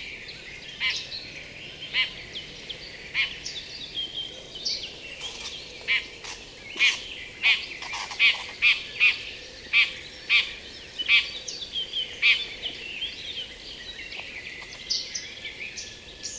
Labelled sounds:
Red-backed Shrike (Lanius collurio)